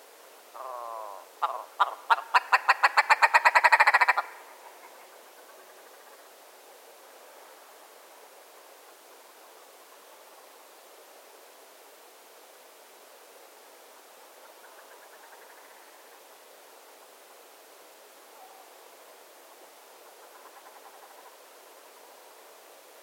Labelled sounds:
Willow Ptarmigan (Lagopus lagopus)
- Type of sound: song